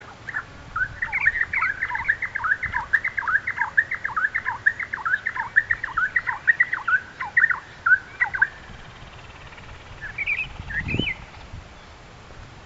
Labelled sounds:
Bicolored Wren (Campylorhynchus griseus)
- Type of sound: song
- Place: Jiménez, Lara, Venezuela
- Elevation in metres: 750
- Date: 2011-03-18 18:00